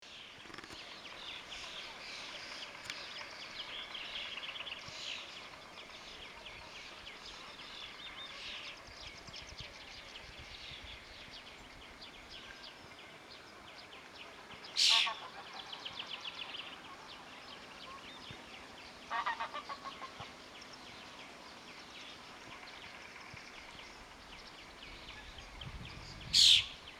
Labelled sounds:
Common Starling (Sturnus vulgaris)
- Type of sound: call
- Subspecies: vulgaris
- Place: Toky, Pidvolochys'kyi district, Ternopil's'ka oblast, Ukraine
- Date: 2016-05-29 13:07